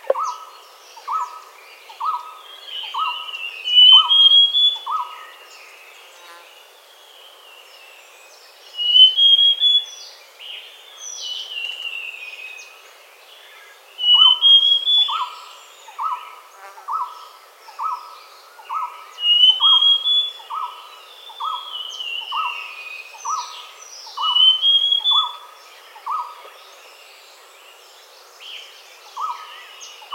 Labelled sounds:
Large Niltava (Niltava grandis)
- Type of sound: song